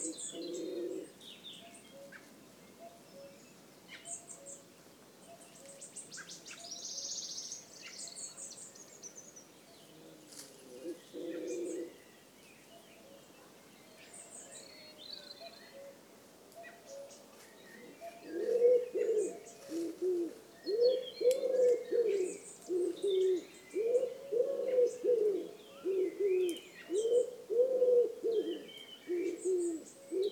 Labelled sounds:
Common Wood Pigeon (Columba palumbus)
- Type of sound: song